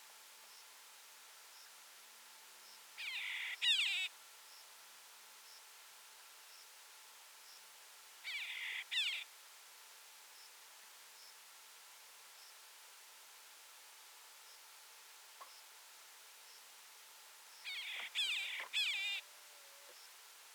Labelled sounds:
Northern Pied Babbler (Turdoides hypoleuca)
- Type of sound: call